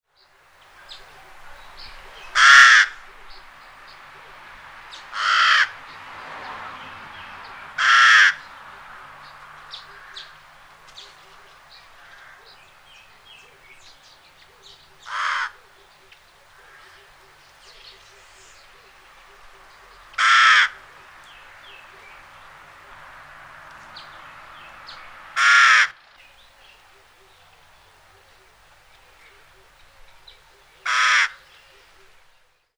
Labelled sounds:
Pied Crow (Corvus albus)
- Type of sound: call
- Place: Elardus Park, Pretoria, Gauteng, South Africa
- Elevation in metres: 1500
- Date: 2015-11-29 18:30
- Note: Two birds sitting at the top of a smallish Rhus tree, calling occasionally to another bird flying around. Some traffic noise as this is an urban area